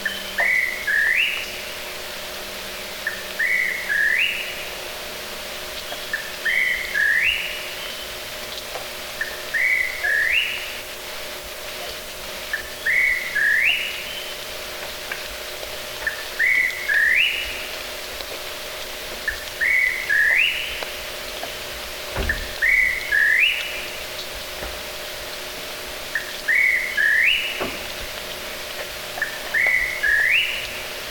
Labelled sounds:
Dusky Nightjar (Antrostomus saturatus)
- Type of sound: song